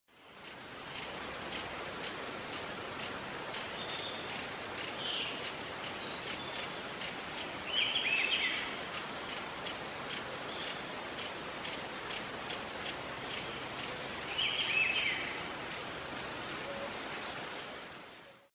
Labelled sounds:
Rufous-tailed Hummingbird (Amazilia tzacatl)
- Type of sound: call
- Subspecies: jucunda
- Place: Hacienda La Clementina, Los Ríos, Ecuador
- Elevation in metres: 20
- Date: 2011-06-05 10:00